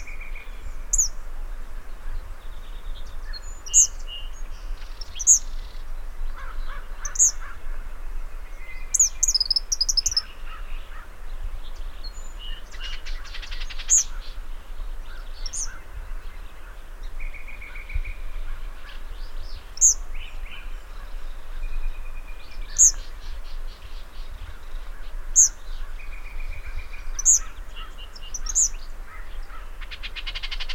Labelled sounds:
Eastern Kingbird (Tyrannus tyrannus)
- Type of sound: call